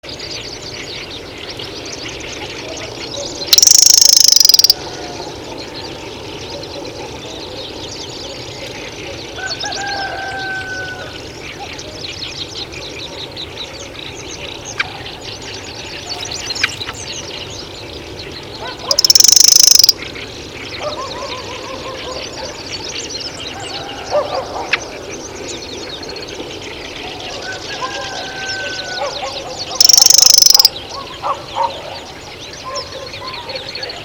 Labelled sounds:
Pallas's Grasshopper Warbler (Helopsaltes certhiola)
- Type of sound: alarm call, call
- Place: Sibirtsevo, Chernigovskiy rayon, Primorskiy kray, Russian Federation
- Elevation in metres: 70
- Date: 2015-05-24 05:00